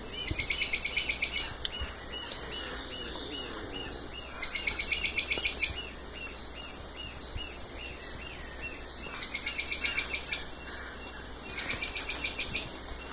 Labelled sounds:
Cinnamon-crested Spadebill (Platyrinchus saturatus)
- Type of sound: song
- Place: Cristalino Jungle Lodge, MT, Brazil
- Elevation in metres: 260
- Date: 2018-08-23 07:00